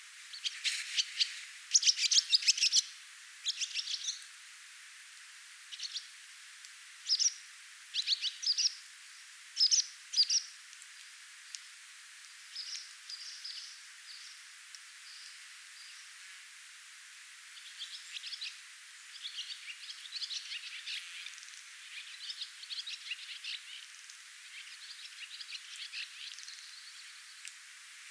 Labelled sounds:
Barn Swallow (Hirundo rustica)
- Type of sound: call
- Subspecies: tytleri
- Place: Rechka Mishiha village at Baikal Ringing Station, Tankhoy, Irkutsk, Russian Federation
- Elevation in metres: 461
- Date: 2018-05-27 17:56